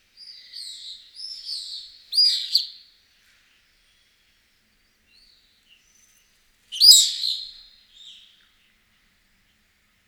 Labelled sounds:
Pallid Swift (Apus pallidus)
- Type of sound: flight call
- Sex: female, male
- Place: Sevilla, Spain
- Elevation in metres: 10
- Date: 2018-07-02 21:00
- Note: Birds in flight